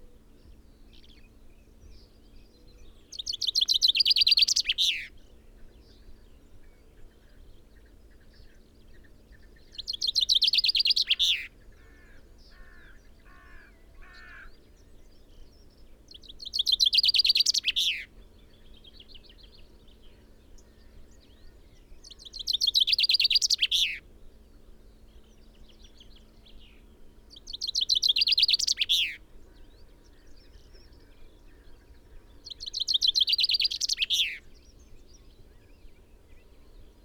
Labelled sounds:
Common Chaffinch (Fringilla coelebs)
- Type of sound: song